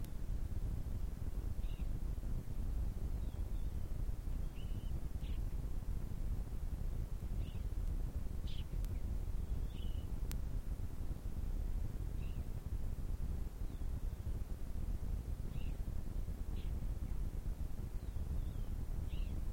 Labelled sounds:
Sooty Chat (Myrmecocichla nigra)
- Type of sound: song
- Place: Mara Siria Camp, Mara Triangle, Kenya
- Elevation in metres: 1800
- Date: 2014-10-24 12:30
- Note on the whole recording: Five individuals, males with white on shoulder. Common in the Mara Triangle